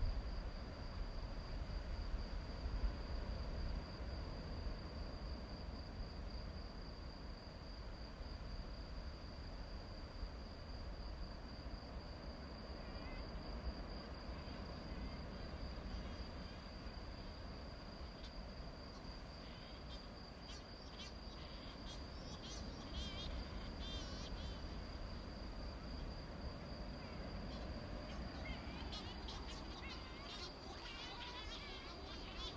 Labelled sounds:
Cory's Shearwater (Calonectris borealis)
- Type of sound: song